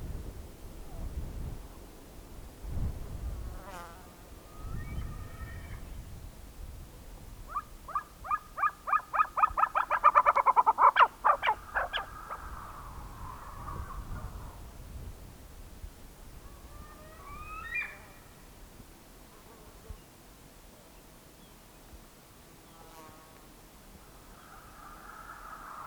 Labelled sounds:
Tibetan Snowcock (Tetraogallus tibetanus)
- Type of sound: call